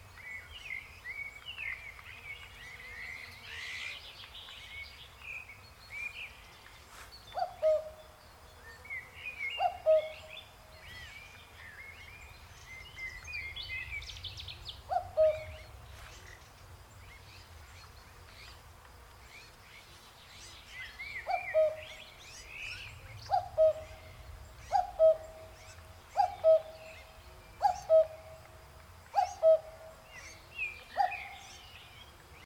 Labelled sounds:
Common Cuckoo (Cuculus canorus)
- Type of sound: song